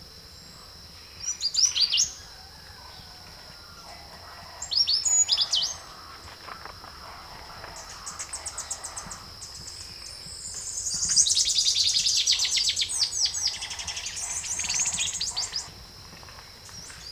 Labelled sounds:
Dusky-headed Brushfinch (Atlapetes fuscoolivaceus)
- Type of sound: song
- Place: San Agustin, Huila, Colombia
- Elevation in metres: 1700
- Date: 2010-06-26 09:00